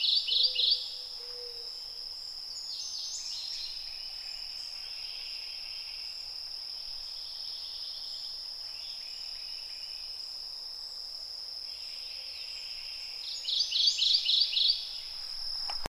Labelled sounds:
Kentucky Warbler (Geothlypis formosa)
- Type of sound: song